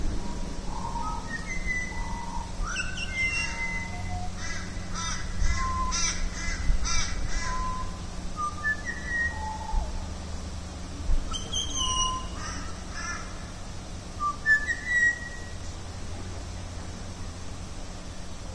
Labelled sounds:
Pied Butcherbird (Cracticus nigrogularis)
- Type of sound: song
- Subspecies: nigrogularis
- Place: Margate, Moreton Bay Region, Queensland, Australia
- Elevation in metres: 2
- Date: 2020-04-30 09:18